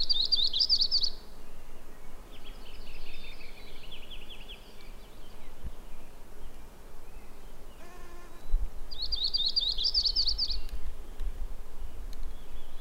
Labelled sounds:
Audubon's Warbler (Setophaga auduboni)
- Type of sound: song